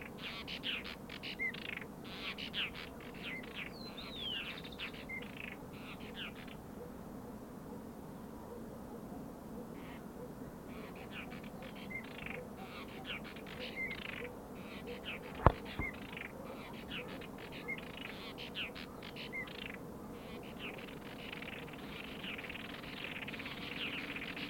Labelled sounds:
Apolinar's Wren (Cistothorus apolinari)
- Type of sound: song